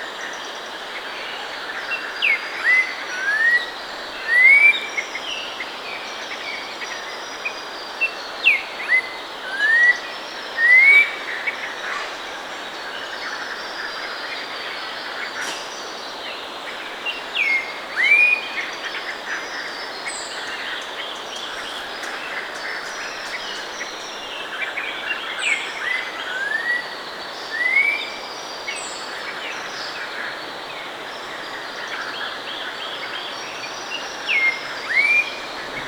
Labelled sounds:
Tanzanian Illadopsis (Illadopsis distans)